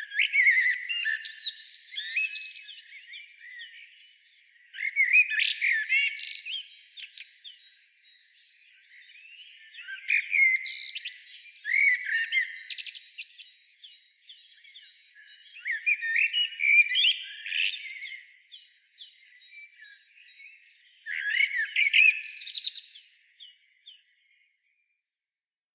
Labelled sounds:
Common Blackbird (Turdus merula)
- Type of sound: song